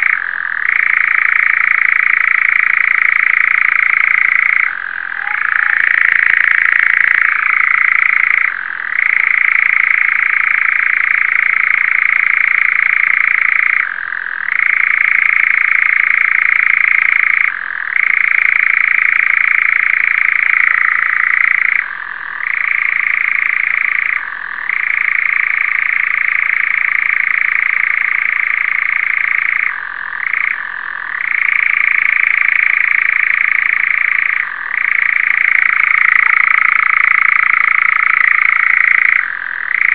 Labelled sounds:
European Nightjar (Caprimulgus europaeus)
- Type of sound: song